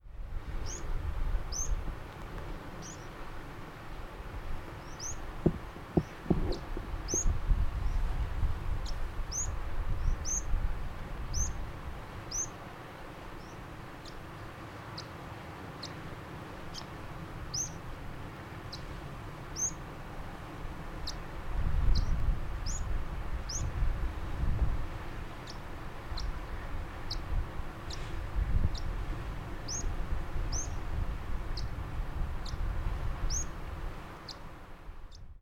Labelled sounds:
European Rock Pipit (Anthus petrosus)
- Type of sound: alarm call, call
- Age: adult
- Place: Tranarossan, Ireland
- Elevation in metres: 0
- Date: 2020-07-12 14:30
- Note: Calls from two agitated bird in narrow gully above low cliff; presumably nest nearby but not found